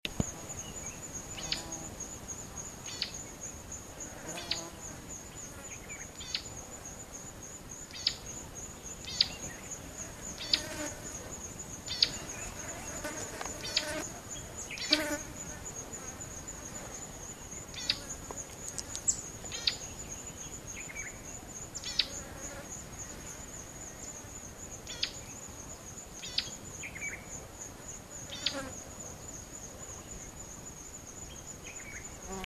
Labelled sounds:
Grey-backed Camaroptera (Camaroptera brevicaudata)
- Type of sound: call
- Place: Brindavan River Camp, Zambezi River, Zambia
- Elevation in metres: 368
- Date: 2010-01-07